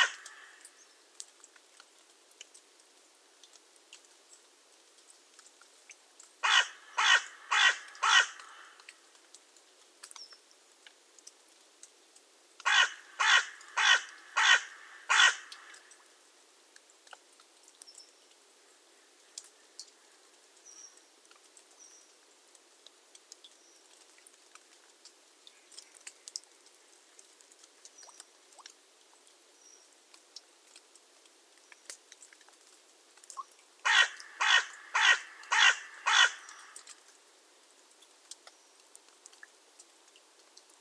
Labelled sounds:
Hooded Crow (Corvus cornix)
- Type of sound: call